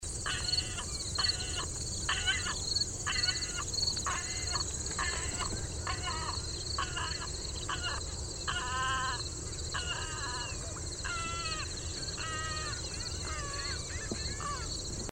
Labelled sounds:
Great Egret (Ardea alba)
- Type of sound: call
- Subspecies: egretta
- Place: Galloway, Atlantic, New Jersey, United States
- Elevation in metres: 0
- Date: 2009-09-20 10:00